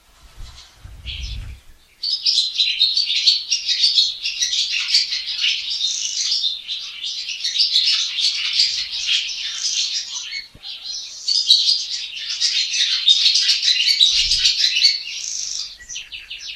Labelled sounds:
Barn Swallow (Hirundo rustica)